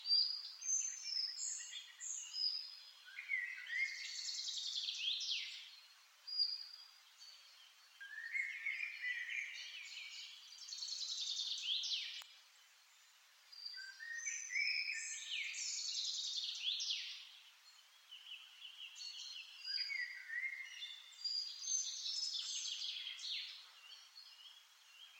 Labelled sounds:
Collared Flycatcher (Ficedula albicollis)
- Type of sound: song
- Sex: male
- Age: adult
- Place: Klokočevik, Općina Garčin, Brodsko-posavska županija, Croatia
- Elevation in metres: 150
- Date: 2021-04-30 07:30